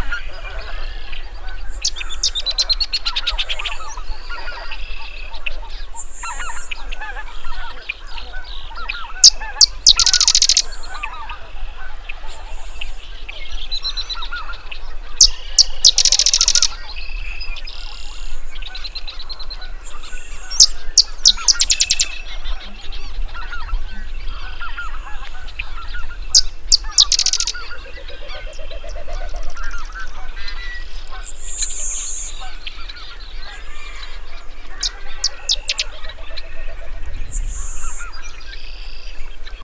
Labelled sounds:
Greater White-fronted Goose (Anser albifrons)
- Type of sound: call